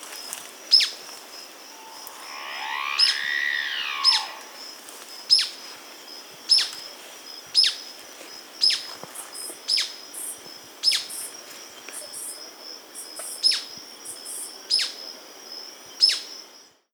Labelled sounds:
Golden-crowned Flycatcher (Myiodynastes chrysocephalus)
- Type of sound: call
- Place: RNA Arrierito Anqioqueño, Anorí, Antioquia, Colombia
- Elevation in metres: 1600
- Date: 2020-03-10 16:00